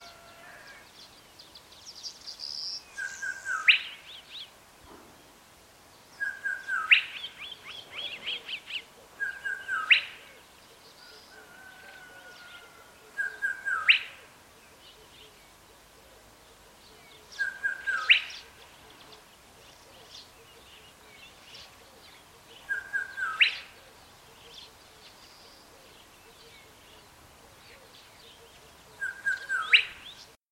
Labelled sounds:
Bokmakierie (Telophorus zeylonus)
- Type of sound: song
- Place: Rietvlei nr 2, Montagu, Western Cape, South Africa
- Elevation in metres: 440
- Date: 2017-09-14 08:15
- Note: bokmakierie (slow version of song phrase)